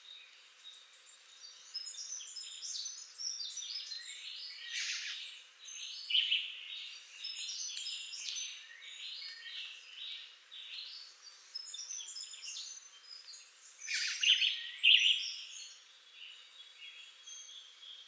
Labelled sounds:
Flame-colored Tanager (Piranga bidentata)
- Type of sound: song